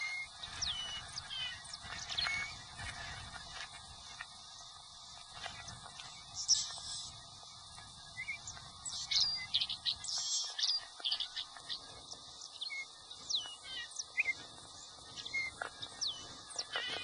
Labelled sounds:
White-browed Blackbird (Leistes superciliaris)
- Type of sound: call, song
- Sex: female, male
- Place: Marsh NE from Mercedes, Corrientes, Argentina
- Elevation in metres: 70
- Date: 2000-10-21 08:00
- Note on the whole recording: Songs and calls of several breeding males and females. Some males performing flying displays using the wind. Farm with pastures not far from a marsh